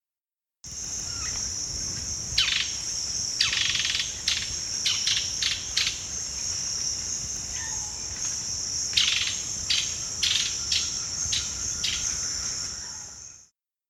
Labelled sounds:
Coraya Wren (Pheugopedius coraya)
- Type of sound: call
- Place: BDFFP, Amazonas state, Brazil
- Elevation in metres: 110